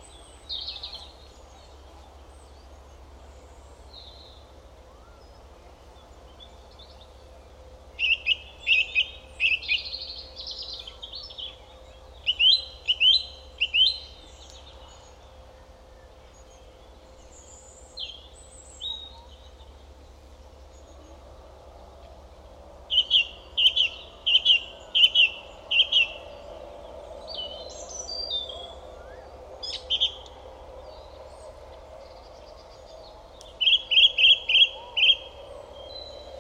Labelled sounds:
Song Thrush (Turdus philomelos)
- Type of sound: song